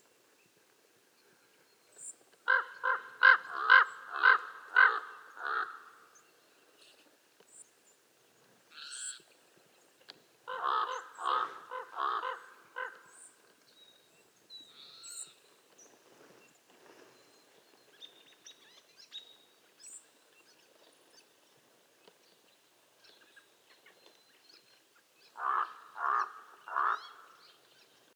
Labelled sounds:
Northern Raven (Corvus corax)
- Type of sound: call